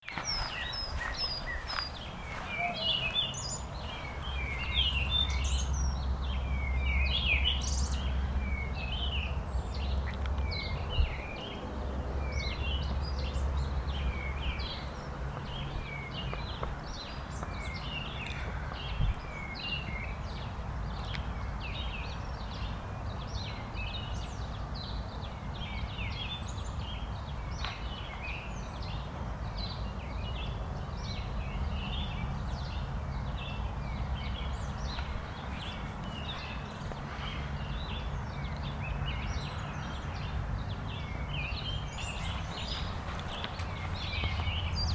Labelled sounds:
Cape Robin-Chat (Cossypha caffra)
- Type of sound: song
- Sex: male
- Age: adult
- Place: Fleurdal, Bloemfontein, Free State, South Africa
- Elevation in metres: 1400
- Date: 2022-07-13 06:30
- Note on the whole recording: calling when still dark - sunrise about 07:08